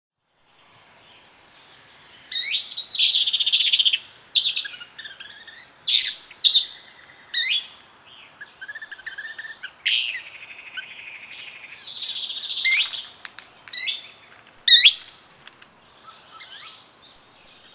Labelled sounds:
Thick-billed Kingbird (Tyrannus crassirostris)
- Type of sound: call
- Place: Patagonia Roadside Rest Area, Patagonia, AZ, United States
- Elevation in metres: 1200
- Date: 2015-05-06 05:33
- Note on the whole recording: pair, some interaction